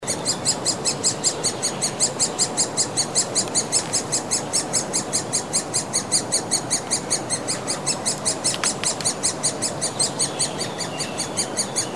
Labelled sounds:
Great Spotted Woodpecker (Dendrocopos major)
- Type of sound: begging call
- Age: juvenile
- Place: Moskva, Moskva, Moscow, Russian Federation
- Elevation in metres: 170
- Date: 2018-05-29 13:30
- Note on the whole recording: Three or four woodpecker nestlings in the tree hollow (poplar, the hollow is at height of about 5 m)